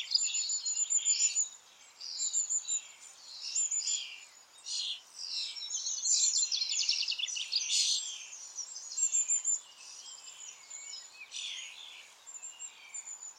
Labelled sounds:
Spotless Starling (Sturnus unicolor)